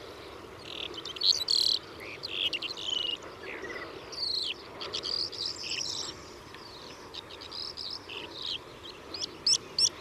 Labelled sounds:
Calandra Lark (Melanocorypha calandra)
- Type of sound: song